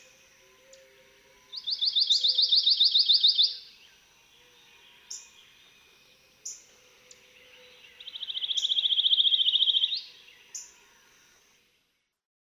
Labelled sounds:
Pine Warbler (Setophaga pinus)